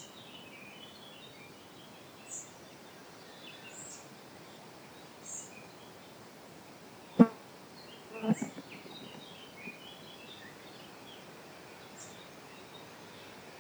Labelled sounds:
Spotted Flycatcher (Muscicapa striata)
- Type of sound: call